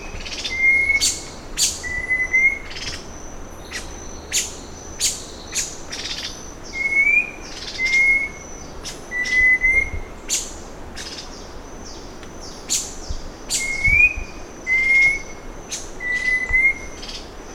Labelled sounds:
Flutist Wren (Microcerculus ustulatus)